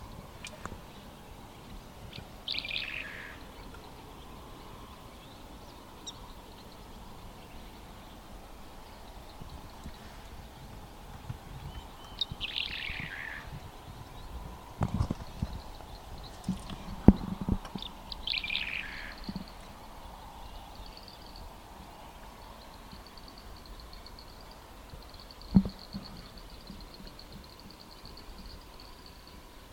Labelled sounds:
Red-breasted Swallow (Cecropis semirufa)
- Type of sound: call
- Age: adult
- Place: Grassland near Schoongezicht, Jagersfontein rd, Bloemfontein, Free State, South Africa
- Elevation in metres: 1300
- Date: 2021-03-26 08:00